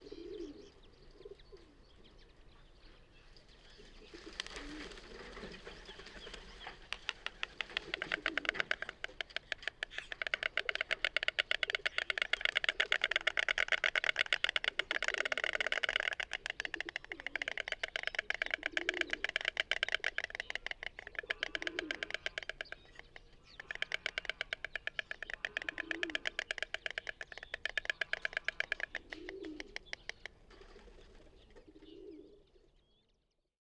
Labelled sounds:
White Stork (Ciconia ciconia)
- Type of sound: bill clapping
- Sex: female, male
- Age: adult
- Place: Tierras de Cantalejo y Santa María la Real de Nieva (near Ortigosa de Pestaño), Segovia, Castilla y León, Spain
- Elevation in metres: 850
- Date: 2022-03-07 12:30
- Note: Couple of storks arriving at nest in the breeding colony on a building. They sing and then the rest of breeding colony